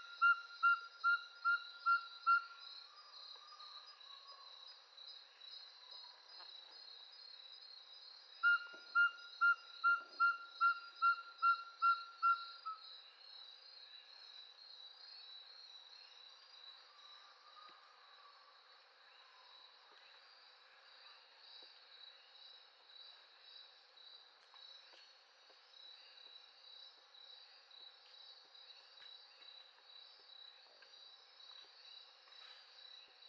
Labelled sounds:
Colima Pygmy Owl (Glaucidium palmarum)
- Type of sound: song